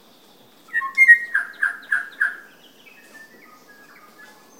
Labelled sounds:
Tui (Prosthemadera novaeseelandiae)
- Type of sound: song
- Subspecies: novaeseelandiae
- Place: Tiritiri Matangi Island, New Zealand
- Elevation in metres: 60
- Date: 2018-11-28 10:45